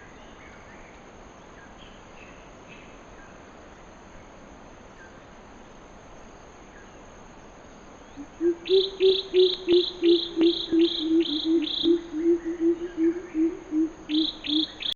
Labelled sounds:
Greater Coucal (Centropus sinensis)
- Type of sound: song